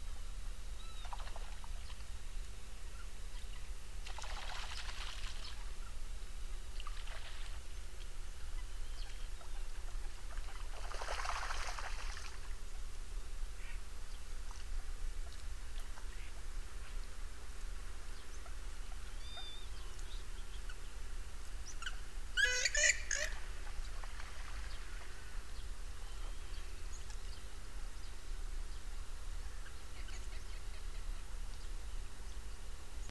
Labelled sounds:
Common Moorhen (Gallinula chloropus)
- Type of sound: call